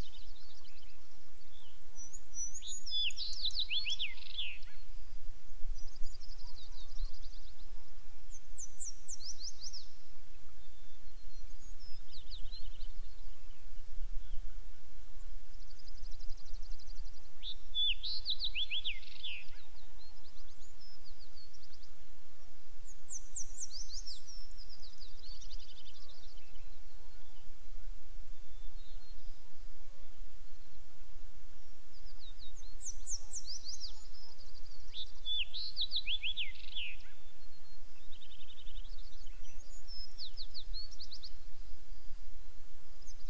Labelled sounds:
American Yellow Warbler (Setophaga aestiva)
- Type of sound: song